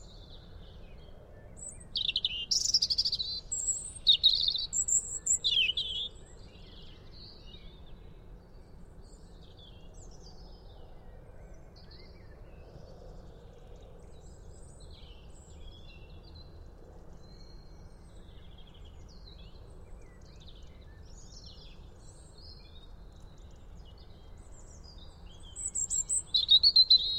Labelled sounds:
European Robin (Erithacus rubecula)
- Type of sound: song